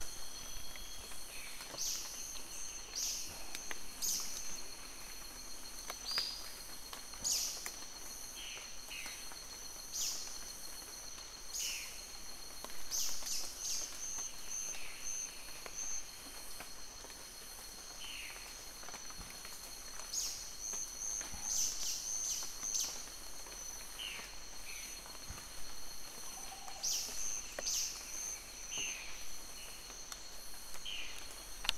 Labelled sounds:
Dusky-throated Antshrike (Thamnomanes ardesiacus)
- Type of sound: call
- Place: Ocaya, Orellana, Ecuador
- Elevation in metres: 220
- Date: 2014-07-26 06:30
- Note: Bosque estacionalmente inundado